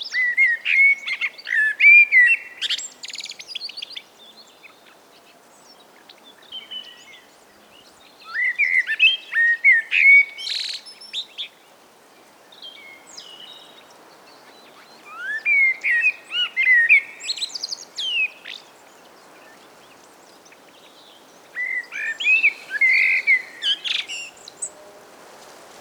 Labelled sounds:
Common Blackbird (Turdus merula)
- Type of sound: song